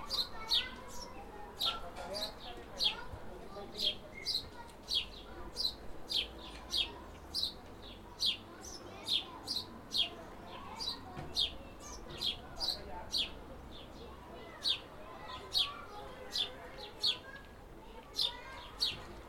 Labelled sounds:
House Sparrow (Passer domesticus)
- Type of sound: call